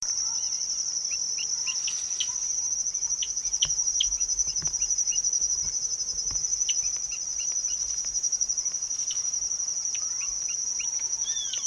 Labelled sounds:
Rufous-sided Crake (Laterallus melanophaius)
- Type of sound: song
- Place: Lajeado, Lajeado, Rio Grande do Sul, Rio Grande do Sul, Brazil
- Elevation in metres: 30
- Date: 2014-07-13 16:30